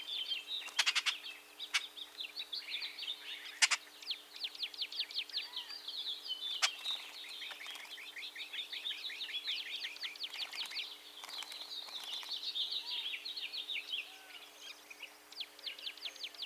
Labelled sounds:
Bullock's Oriole (Icterus bullockii)